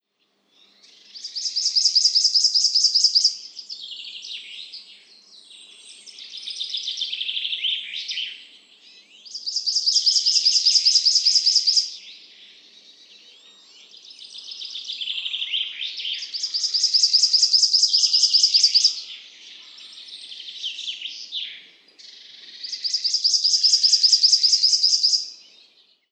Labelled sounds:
Coal Tit (Periparus ater)
- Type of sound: song
- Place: Baggböle, Umeå, Västerbottens län, Sweden
- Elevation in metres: 10
- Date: 2022-03-27 08:00